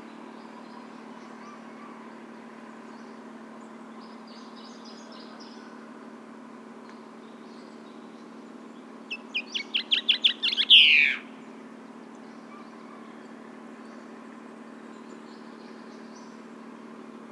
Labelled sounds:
Tenerife Blue Chaffinch (Fringilla teydea)
- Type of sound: song